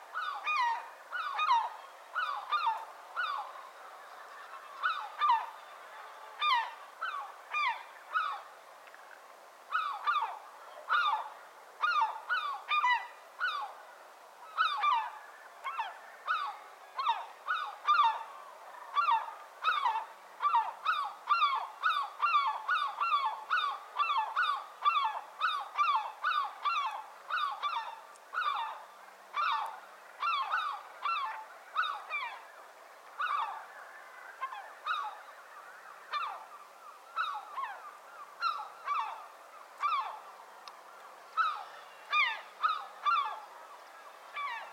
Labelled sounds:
European Herring Gull (Larus argentatus)
- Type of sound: call